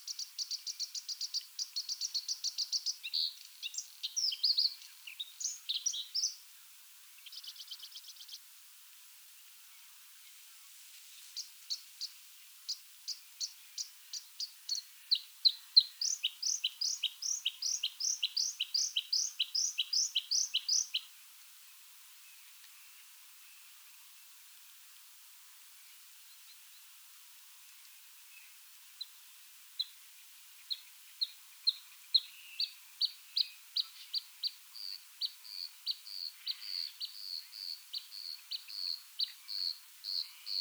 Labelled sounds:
Bluethroat (Luscinia svecica)
- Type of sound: song